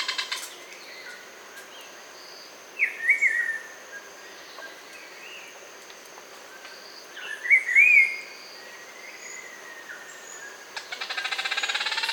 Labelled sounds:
Peruvian Recurvebill (Syndactyla ucayalae)
- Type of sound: song